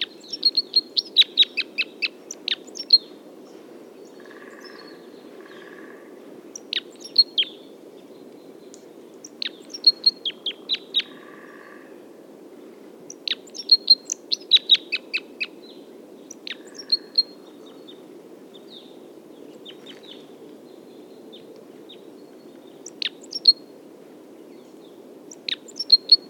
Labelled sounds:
Red Crossbill (Loxia curvirostra)